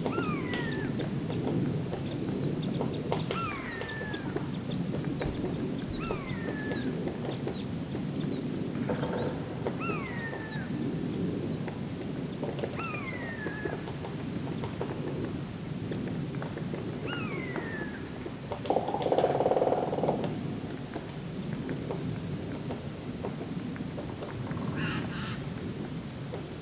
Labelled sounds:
Black Woodpecker (Dryocopus martius)